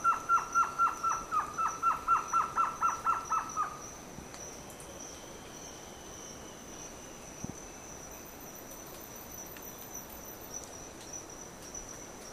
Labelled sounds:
Green-backed Trogon (Trogon viridis)
- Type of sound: song